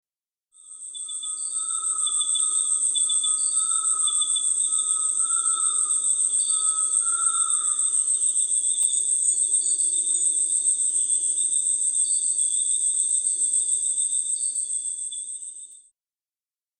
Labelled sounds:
Great Tinamou (Tinamus major)
- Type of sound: song
- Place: Colorado, Sarapiqui, Limon, Costa Rica
- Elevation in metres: 20
- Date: 1997-11-25 18:30